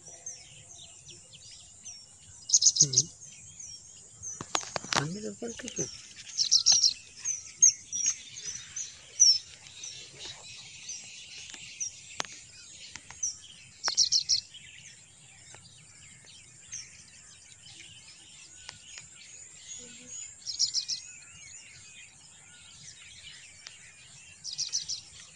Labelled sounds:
Paddyfield Pipit (Anthus rufulus)